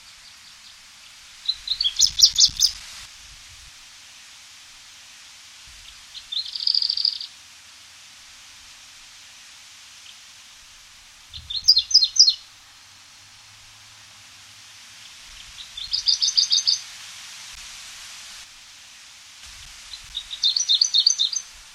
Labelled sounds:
Grey-crowned Warbler (Phylloscopus tephrocephalus)
- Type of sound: song
- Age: adult
- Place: Erlangshan, Sichuan, China
- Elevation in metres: 2900
- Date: 2016-06-07 09:30